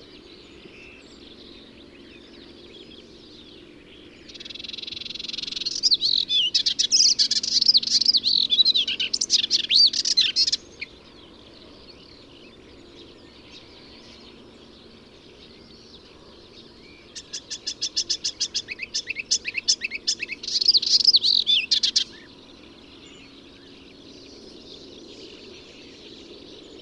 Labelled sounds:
Melodious Warbler (Hippolais polyglotta)
- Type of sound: song